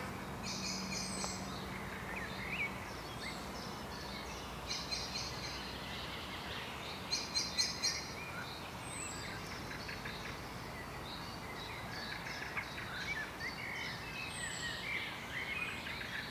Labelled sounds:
Common Blackbird (Turdus merula)
- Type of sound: song